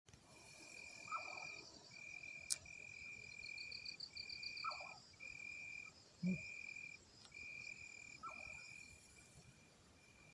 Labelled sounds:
Jerdon's Nightjar (Caprimulgus atripennis)
- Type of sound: call
- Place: Bengaluru, Bangalore Urban, Karnataka, India
- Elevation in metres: 850
- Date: 2021-03-29 22:00
- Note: habitat covered with bamboo on a rocky hill terrain